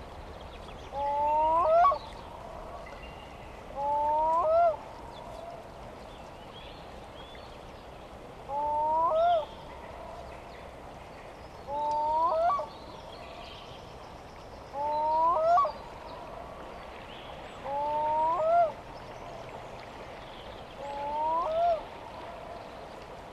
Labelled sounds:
Black-throated Loon (Gavia arctica)